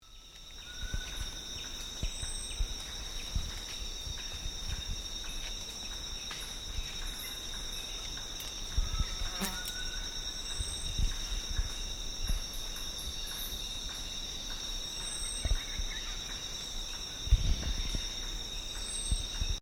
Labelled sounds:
Olivaceous Flycatcher (Muscicapa olivascens)
- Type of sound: call
- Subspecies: olivascens
- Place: American University of Central Africa (AUCA), Equatorial Guinea
- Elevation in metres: 650
- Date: 2016-01-12 09:00
- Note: Extremely high pitched, rising 'tsee' given by bird at close range. Encountered in lowland primary forest near river